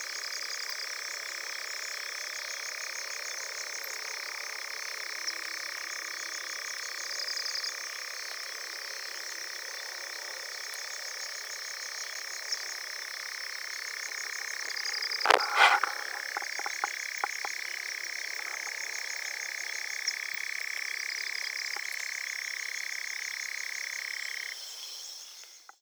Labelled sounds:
Long-tailed Nightjar (Caprimulgus climacurus)
- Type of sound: song